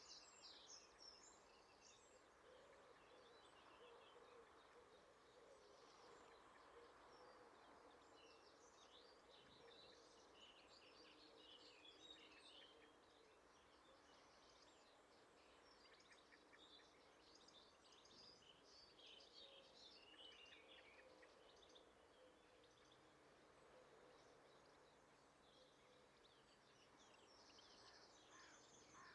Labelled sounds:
Song Thrush (Turdus philomelos)